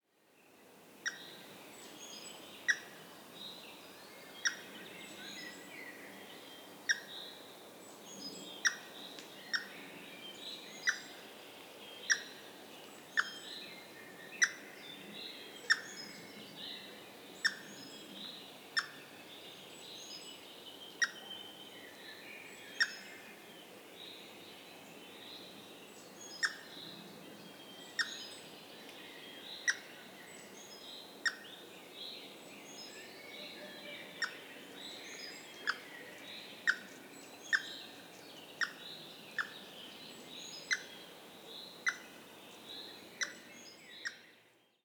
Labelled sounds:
Grey-headed Woodpecker (Picus canus)
- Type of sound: call
- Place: Gmina Wyry (near Wyry), Powiat mikołowski, Śląskie, Poland
- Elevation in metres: 260
- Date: 2021-04-30 20:00